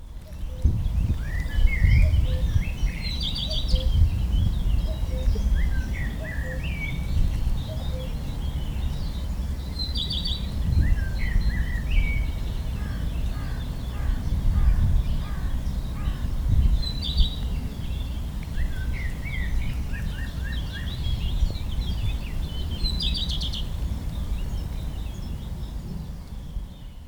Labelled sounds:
Common Redstart (Phoenicurus phoenicurus)
- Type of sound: song
- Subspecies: phoenicurus
- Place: Marais de la Versoix, Divonne, Ain, France
- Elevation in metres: 480
- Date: 2013-05-17 10:30
- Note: Incomplete song: only the introduction is given, without the usual imitation / improvisation sequences. Probably a migrant or erratic bird (not in suitable breeding habitat)